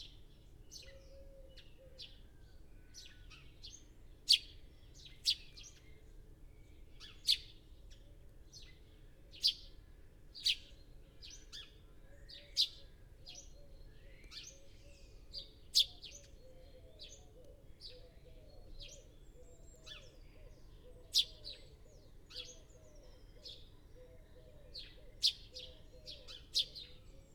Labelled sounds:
Eurasian Tree Sparrow (Passer montanus)
- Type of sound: call